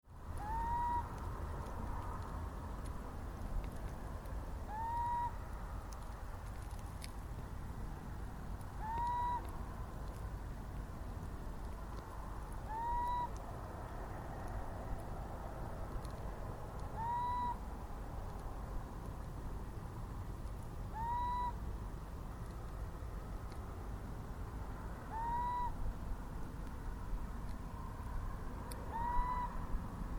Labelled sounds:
Little Owl (Athene noctua)
- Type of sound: song
- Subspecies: vidalii
- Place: Greny, Péron, Ain, France
- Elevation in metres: 490
- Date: 2008-02-27